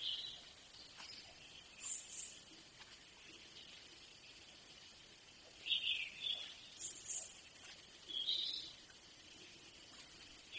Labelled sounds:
Yellow-rumped Flycatcher (Ficedula zanthopygia)
- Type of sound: song